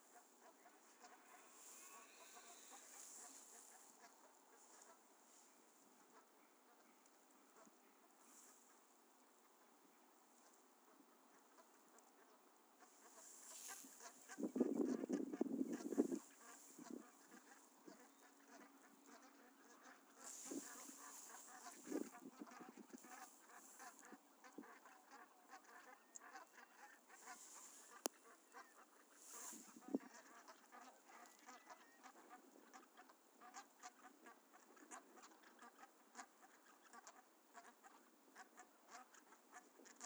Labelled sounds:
Brant Goose (Branta bernicla)